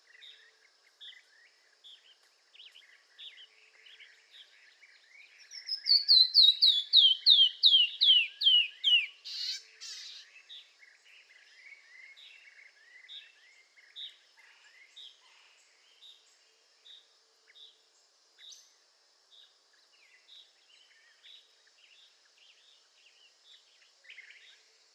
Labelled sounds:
Canyon Wren (Catherpes mexicanus)